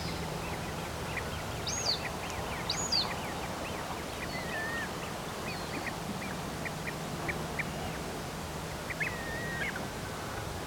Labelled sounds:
Western Marsh Harrier (Circus aeruginosus)